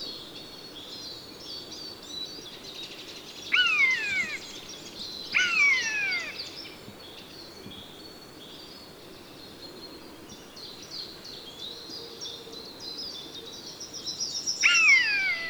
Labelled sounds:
Common Buzzard (Buteo buteo)
- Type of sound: call